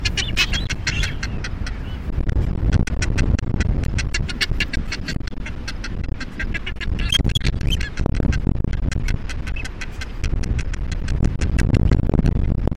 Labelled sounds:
Masked Booby (Sula dactylatra)
- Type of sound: call
- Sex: female, male
- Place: Tromelin Island, France
- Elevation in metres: 10
- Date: 2013-05-18 16:00